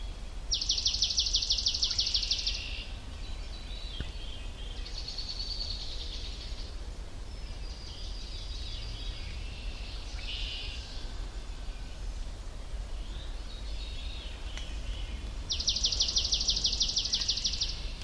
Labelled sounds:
Swamp Sparrow (Melospiza georgiana)
- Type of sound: song
- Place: Millbury, Worcester, Massachusetts, United States
- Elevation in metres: 180
- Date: 2013-06-27 08:30
- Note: Fog, gray skies, cooler temps than the past few days. Calling in marshland with abundant cat tails